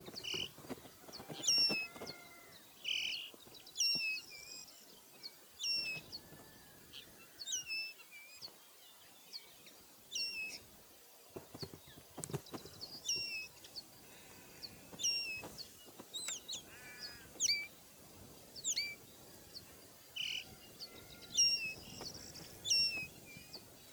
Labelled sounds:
Common Linnet (Linaria cannabina)
- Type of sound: song, subsong
- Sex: female
- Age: adult
- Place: Arrondissement de Lons-le-Saunier (near Nance), Jura, Bourgogne-Franche-Comté, France
- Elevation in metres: 200
- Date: 2023-05-27 17:30
- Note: Perched on a wire, a female seems to sing... The male is alongside, maybe the nest too ?